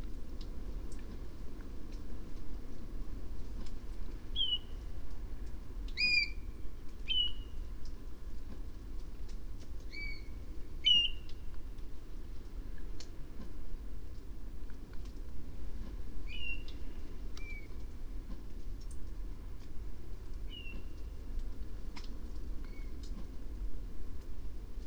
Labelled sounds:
European Golden Plover (Pluvialis apricaria)
- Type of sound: call, flight call
- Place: Inishbofin, Galway, Ireland
- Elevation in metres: 10
- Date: 2023-10-12 22:00